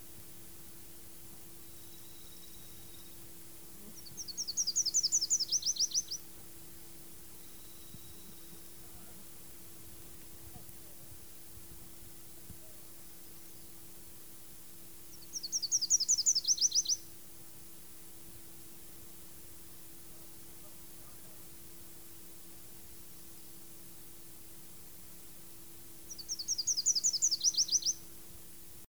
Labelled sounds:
Nashville Warbler (Leiothlypis ruficapilla)
- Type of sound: song